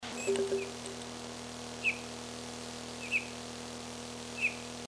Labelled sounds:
Eurasian Bullfinch (Pyrrhula pyrrhula)
- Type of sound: call
- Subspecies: cineracea
- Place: Shelekhovsky District, Irkutsk Oblast, Russian Federation
- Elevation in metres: 850
- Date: 1994-06-29 10:30